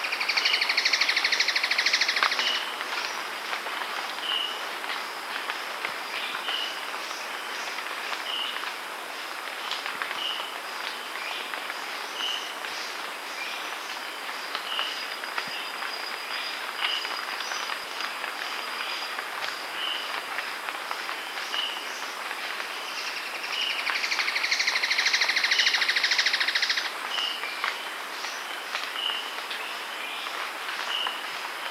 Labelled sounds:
Alagoas Foliage-gleaner (Philydor novaesi)